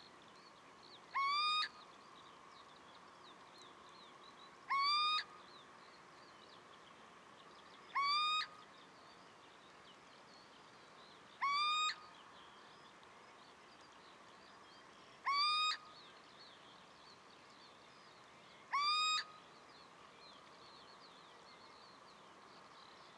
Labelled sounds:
Little Owl (Athene noctua)